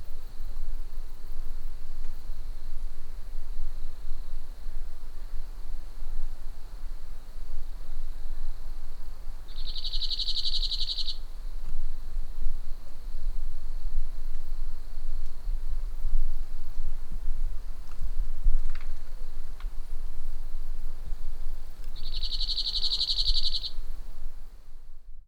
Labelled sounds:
Cirl Bunting (Emberiza cirlus)
- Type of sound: song